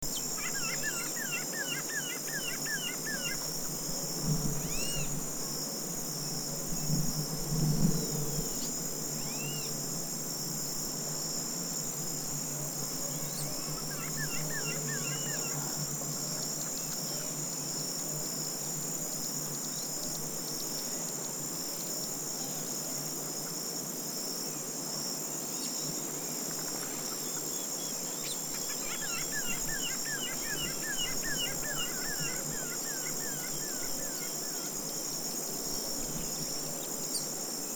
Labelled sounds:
Rufous-bellied Thrush (Turdus rufiventris)
- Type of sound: song
- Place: Porto Seguro, Bahia, Brazil
- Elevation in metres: 80
- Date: 2017-05-16 07:00
- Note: FCF2118 - Fonoteca Casa da Floresta